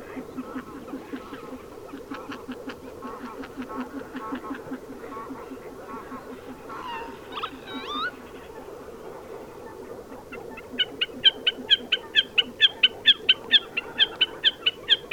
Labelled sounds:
Common Snipe (Gallinago gallinago)
- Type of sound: song